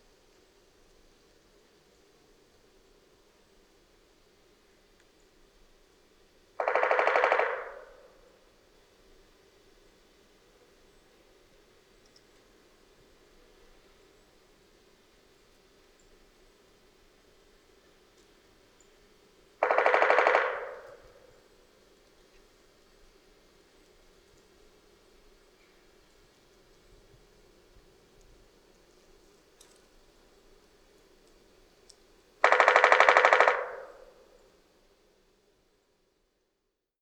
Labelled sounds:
Eurasian Three-toed Woodpecker (Picoides tridactylus)